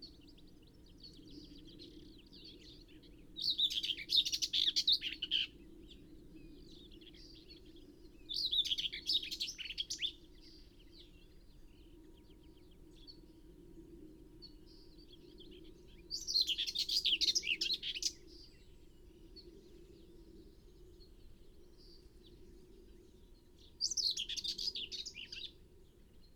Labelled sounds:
Common Whitethroat (Curruca communis)
- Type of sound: song